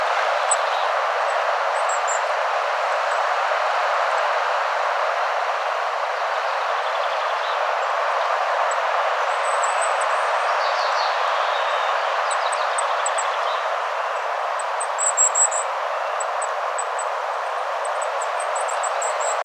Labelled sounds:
Goldcrest (Regulus regulus)
- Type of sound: call
- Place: Zonza, Corse-du-Sud, Corse, France
- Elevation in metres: 1300
- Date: 2021-03-02 11:00